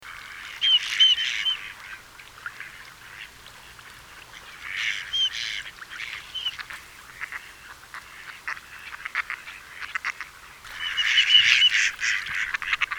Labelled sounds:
Mallard (Anas platyrhynchos)
- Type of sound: song
- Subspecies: platyrhynchos
- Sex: male
- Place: Poland Warszawa (near Warsaw), Warszawa, Masovian Voivodeship, Poland
- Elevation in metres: 70
- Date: 2013-03-26 12:20